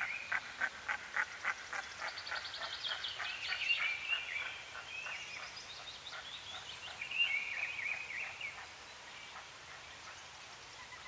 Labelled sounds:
Common Merganser (Mergus merganser)
- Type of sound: flight call